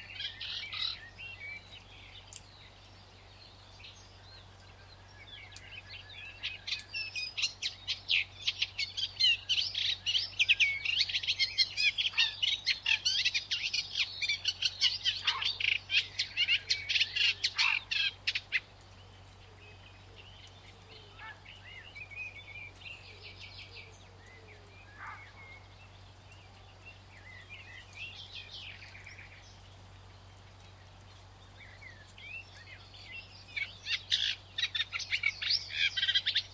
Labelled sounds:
Eurasian Reed Warbler (Acrocephalus scirpaceus)
- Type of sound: song